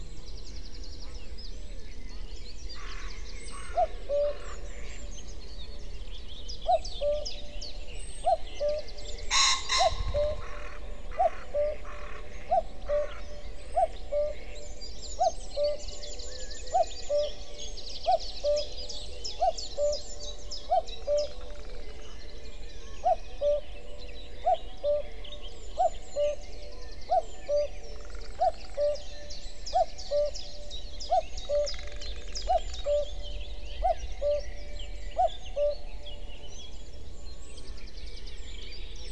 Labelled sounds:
Common Cuckoo (Cuculus canorus)
- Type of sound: song
- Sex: male
- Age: adult
- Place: Bishops Wood, near Chipnall, Shropshire/Staffordshire, England, United Kingdom
- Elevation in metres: 140
- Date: 2021-05-03 06:00
- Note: Male typical song